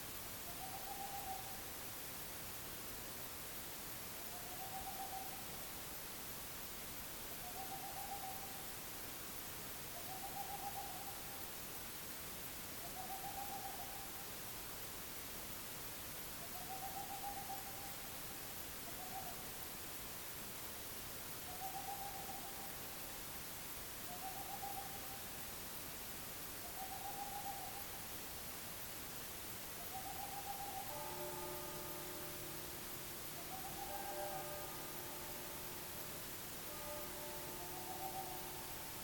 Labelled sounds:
Boreal Owl (Aegolius funereus)